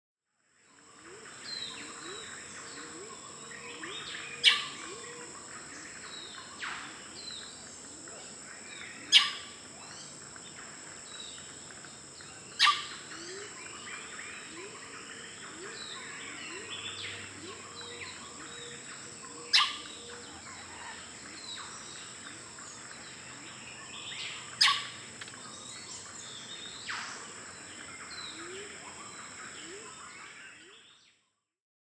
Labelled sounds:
Bower's Shrikethrush (Colluricincla boweri)
- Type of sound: call
- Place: Butchers Creek, Tablelands Regional, Queensland, Australia
- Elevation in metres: 650
- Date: 2020-01-17 08:30